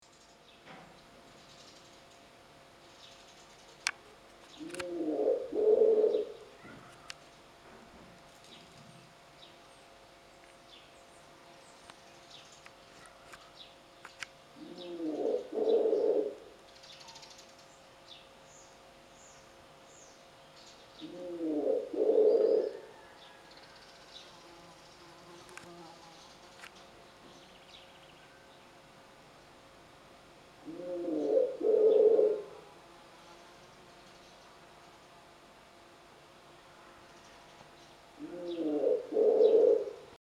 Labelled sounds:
Common Wood Pigeon (Columba palumbus)
- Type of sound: subsong
- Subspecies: palumbus
- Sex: female
- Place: Toky, Pidvolochys'kyi district, Ternopil's'ka oblast, Ukraine
- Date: 2020-04-21 15:37